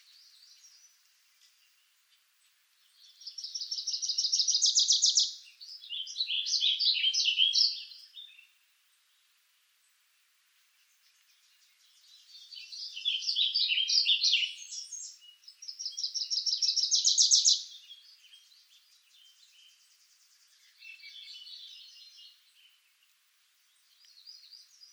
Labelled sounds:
Wilson's Warbler (Cardellina pusilla)
- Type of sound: song